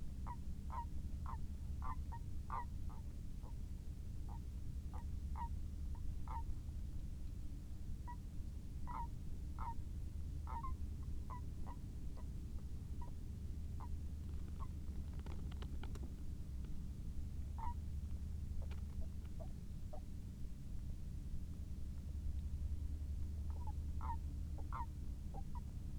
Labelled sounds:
Common Toad (Bufo bufo)
- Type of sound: advertisement call